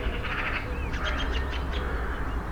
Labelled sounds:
Ring Ouzel (Turdus torquatus)
- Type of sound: flight call
- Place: Fléron, Liège, Wallonie, Belgium
- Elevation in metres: 200
- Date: 2022-04-24 7:42